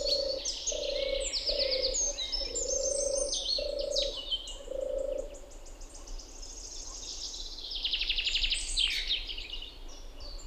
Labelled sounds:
European Turtle Dove (Streptopelia turtur)
- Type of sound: song